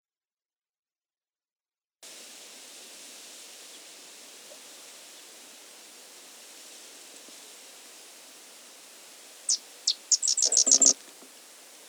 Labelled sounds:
Sedge Wren (Cistothorus stellaris)
- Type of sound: song
- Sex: male
- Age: adult
- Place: Sherman, Chautauqua County, New York, United States
- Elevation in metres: 460
- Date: 2002-06-15 11:00
- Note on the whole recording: Emergent Marshe w nearby stream, Grasses and Reeds, a few Shrubs Normalized to -3Db, High pass Filter used @ 250 hZ. Background Species: Wind/Rain, Swamp Sparrow, Red-winged Blackbird, American Crow